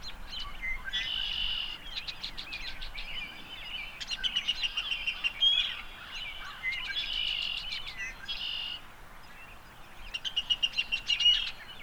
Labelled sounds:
Virginia Rail (Rallus limicola)
- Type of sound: call